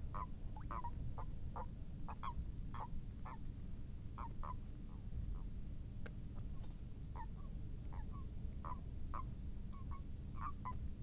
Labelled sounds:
Common Toad (Bufo bufo)
- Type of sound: advertisement call